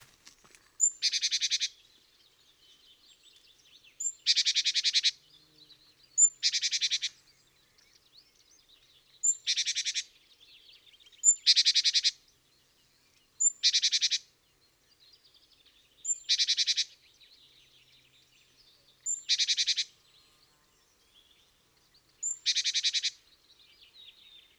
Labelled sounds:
Great Tit (Parus major)
- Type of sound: call
- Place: Arrondissement de Prades (near Arboussols), Pyrénées-Orientales, Occitanie, France
- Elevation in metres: 600
- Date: 2021-03-28 10:05